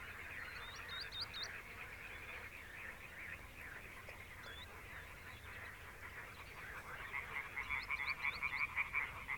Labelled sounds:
Green Sandpiper (Tringa ochropus)
- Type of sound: flight call
- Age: adult
- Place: Arrondissement de Quimper (near Trégunc), Finistere, Brittany, France
- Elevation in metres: 0
- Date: 2022-04-25 21:59